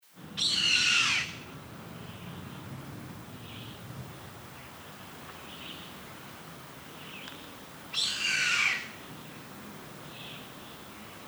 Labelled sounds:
Yellow-headed Caracara (Milvago chimachima)
- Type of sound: call
- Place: Atibaia, SP. Sítio dos Reboulis, Brazil
- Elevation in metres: 800
- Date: 1999-12-04 11:45
- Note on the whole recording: secondary montane forest - natural calls of single bird, at first flying above trees, then probably perched